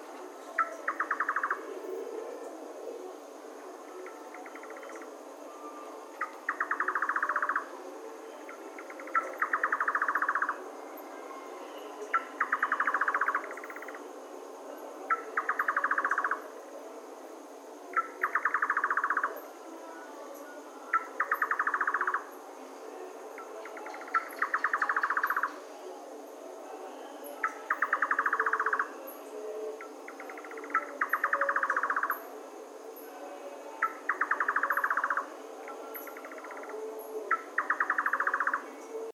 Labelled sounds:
Madagascar Nightjar (Caprimulgus madagascariensis)
- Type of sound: song